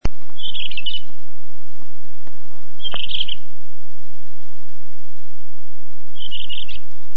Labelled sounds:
Glossy-black Thrush (Turdus serranus)
- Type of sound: song
- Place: Henri Pittier Nat. Park, Venezuela